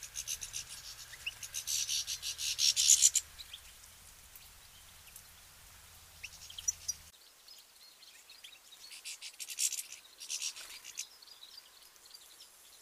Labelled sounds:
European Goldfinch (Carduelis carduelis)